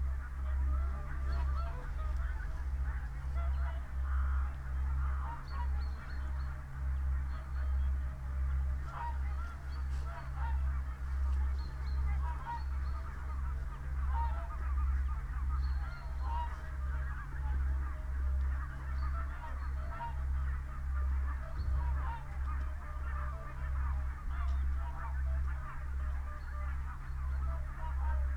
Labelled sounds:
Barnacle Goose (Branta leucopsis)